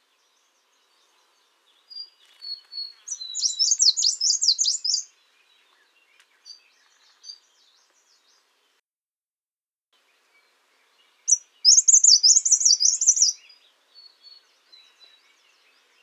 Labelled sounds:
Hartert's Leaf Warbler (Phylloscopus goodsoni)
- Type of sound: song